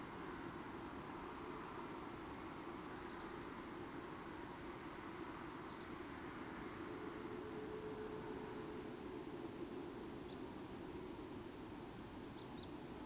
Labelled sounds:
Wood Sandpiper (Tringa glareola)
- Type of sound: nocturnal flight call
- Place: Middelburg, Middelburg, Zeeland, Netherlands
- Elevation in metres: 0
- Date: 2020-08-27 06:01